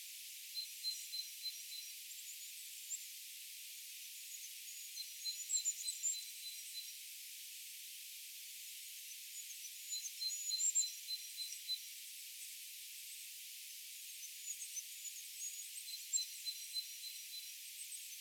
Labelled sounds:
Great Tit (Parus major)
- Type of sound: song